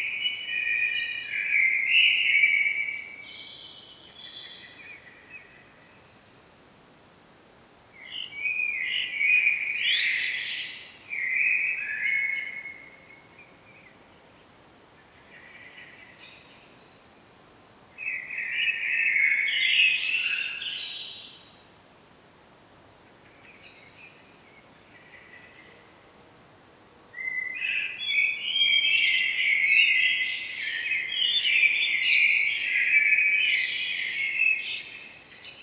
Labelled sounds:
Common Blackbird (Turdus merula)